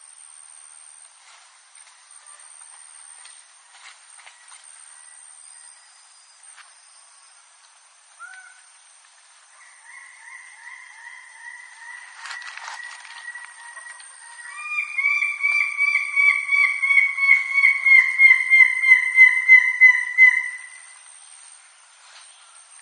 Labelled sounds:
Lesser Bird-of-paradise (Paradisaea minor)
- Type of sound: song